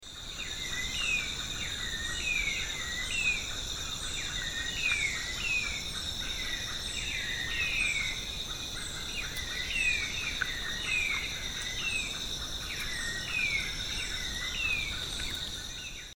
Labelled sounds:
Honeyguide Greenbul (Baeopogon indicator)
- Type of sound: song
- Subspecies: indicator
- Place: Forêt d'Ebogo, Nyong-et-So, Cameroon
- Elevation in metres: 650
- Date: 2012-12-16 10:15
- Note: Two birds singing together